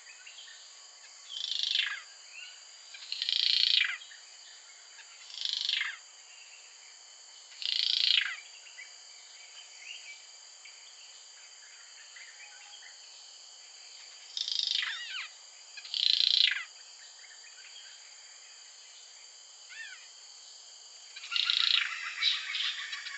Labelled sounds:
Pin-striped Tit-Babbler (Mixornis gularis)
- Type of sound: call